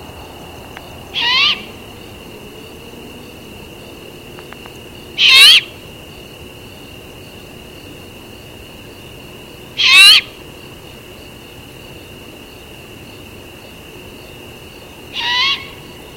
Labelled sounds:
Great Horned Owl (Bubo virginianus)
- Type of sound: call